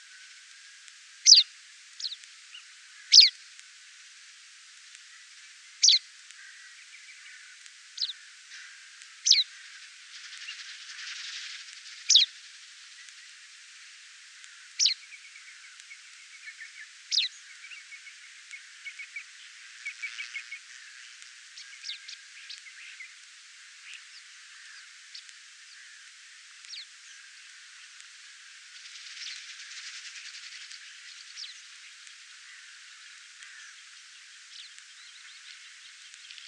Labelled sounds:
Tawny Pipit (Anthus campestris)